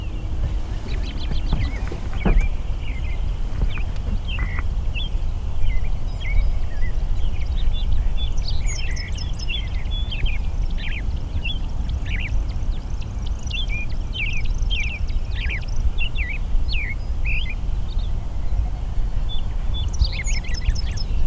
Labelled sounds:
American Woodcock (Scolopax minor)
- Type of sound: Wing sounds
- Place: Michigan, Oakwoods Metropark, United States
- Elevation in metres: 200
- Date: 2008-04-10 06:30
- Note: Score for wing sounds